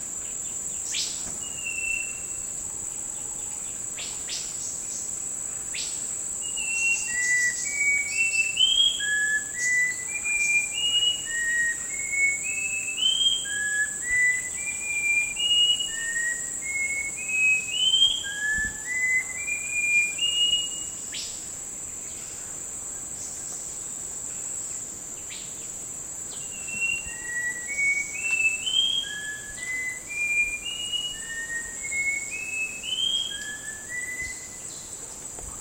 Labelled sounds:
Sooty-capped Babbler (Malacopteron affine)
- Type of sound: song
- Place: Lower Kinabatangan River, Sabah, Borneo, Malaysia
- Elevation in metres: 10
- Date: 2015-08-15 09:00